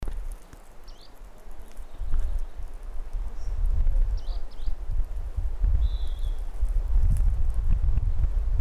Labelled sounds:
Northern Tufted Flycatcher (Mitrephanes phaeocercus)
- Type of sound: call, song
- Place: Upper Ramsey Canyon, Cochise County, Arizona, United States
- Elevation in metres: 2000
- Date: 2016-05-09 13:00